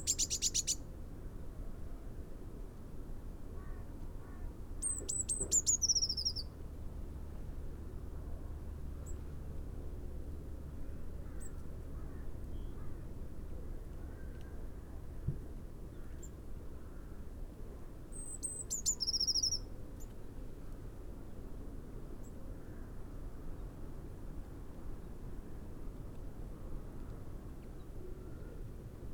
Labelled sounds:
Eurasian Blue Tit (Cyanistes caeruleus)
- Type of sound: call